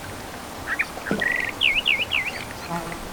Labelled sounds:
Lesser Swamp Warbler (Acrocephalus gracilirostris)
- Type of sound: song
- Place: Kilombero river (sailing on the river), near Ifakara bridge, Ulanga, Morogoro Region, Tanzania
- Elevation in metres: 245
- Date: 2019-06-30 14:39